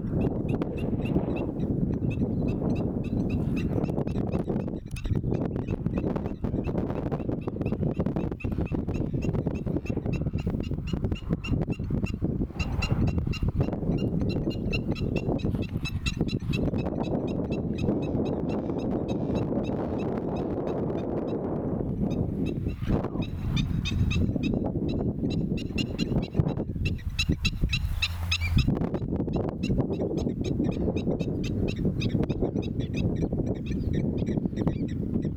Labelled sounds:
Black-winged Stilt (Himantopus himantopus)
- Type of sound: call